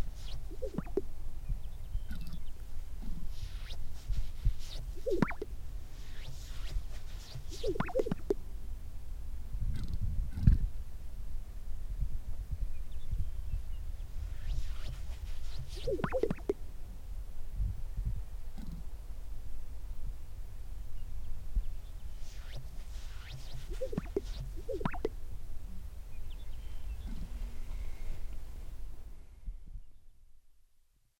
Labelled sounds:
Sage Grouse (Centrocercus urophasianus)
- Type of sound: lekking